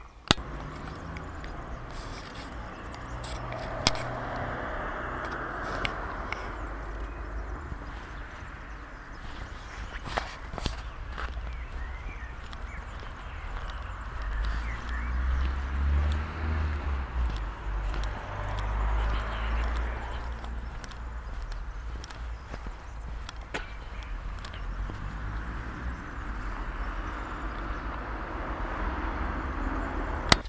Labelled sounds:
European Serin (Serinus serinus)
- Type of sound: song
- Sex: male
- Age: adult
- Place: Gmina Kęty (near Kęty), Powiat oświęcimski, Małopolskie, Poland
- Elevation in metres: 280
- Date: 2022-04-29 19:15
- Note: perching on a conifer in a garden